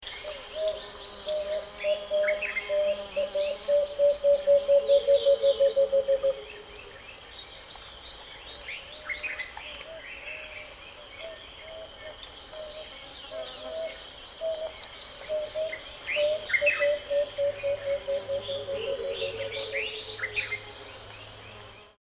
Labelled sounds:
Emerald-spotted Wood Dove (Turtur chalcospilos)
- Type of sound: song
- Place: Mwekera Dam, Copperbelt Province, Zambia
- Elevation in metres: 1200
- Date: 2023-03-12